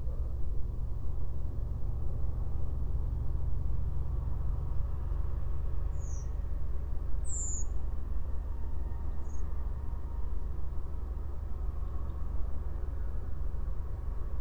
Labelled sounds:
Redwing (Turdus iliacus)
- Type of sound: nocturnal flight call
- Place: Coddstown, Wexford, County Wexford, Ireland
- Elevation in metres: 0
- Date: 2023-11-11 02:00